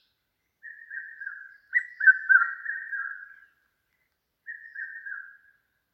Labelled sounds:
Red-chested Cuckoo (Cuculus solitarius)
- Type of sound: song
- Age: adult
- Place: Grootvadersbosch, Western Cape, South Africa
- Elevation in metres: 400
- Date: 2021-12-12 06:00
- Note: Loudness normalised & noise reduced in audacity